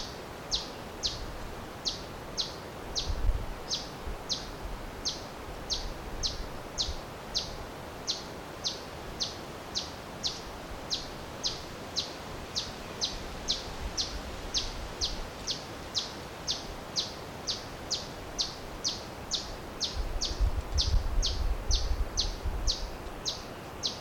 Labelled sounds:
Common Bush Tanager (Chlorospingus flavopectus)